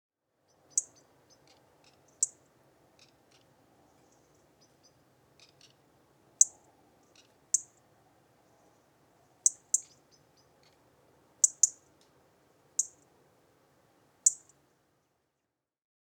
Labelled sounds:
European Robin (Erithacus rubecula)
- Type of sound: call
- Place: Cordes-sur-Ciel, Tarn, Occitanie, France
- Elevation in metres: 280
- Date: 2023-02-07 07:40
- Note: High-pass filtered. hd-p2 + stereo clippy em272